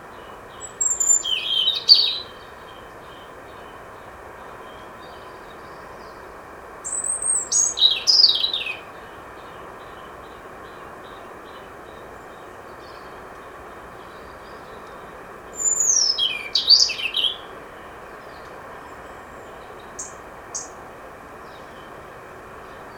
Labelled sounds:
European Robin (Erithacus rubecula)